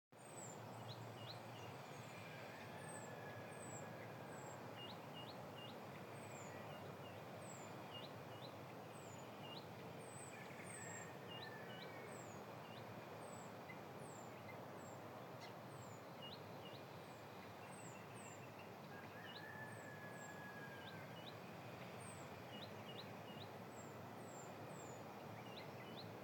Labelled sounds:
Willow Warbler (Phylloscopus trochilus)
- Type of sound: call
- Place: Bay of Cádiz (near El Trocadero), Cádiz, Andalucía, Spain
- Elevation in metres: 10
- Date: 2024-04-17 14:09